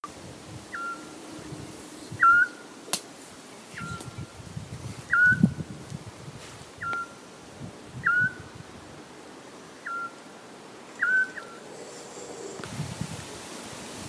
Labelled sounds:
Eurasian Scops Owl (Otus scops)
- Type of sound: call, duet
- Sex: female, male
- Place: Miloslavov, Senec, Bratislavský kraj, Slovakia
- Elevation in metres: 130
- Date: 2018-06-22 21:50
- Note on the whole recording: A well-known nesting site in the urban area (an old orchard & light forest mainly composed of pine, oak, and maple; exeptionally dry "mediterranean-like" climate). 3 calling individuals, a duet of the pair recorded